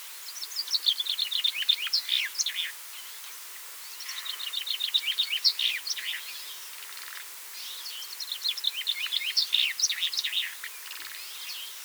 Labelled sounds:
Common Chaffinch (Fringilla coelebs)